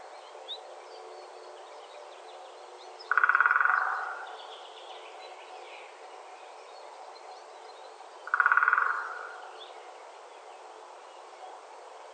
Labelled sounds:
Great Spotted Woodpecker (Dendrocopos major)